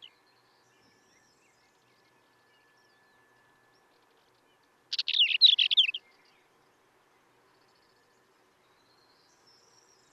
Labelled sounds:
Western Black-eared Wheatear (Oenanthe hispanica)
- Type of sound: song